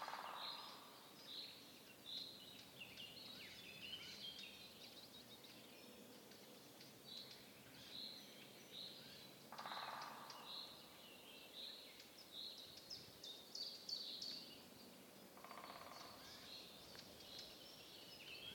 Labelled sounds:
Great Spotted Woodpecker (Dendrocopos major)
- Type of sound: drumming